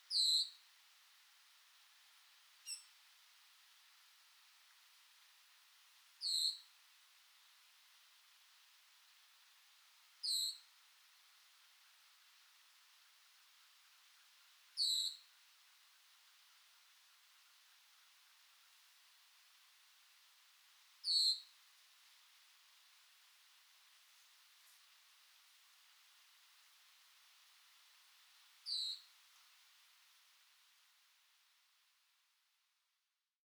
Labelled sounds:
Blue Whistling Thrush (Myophonus caeruleus)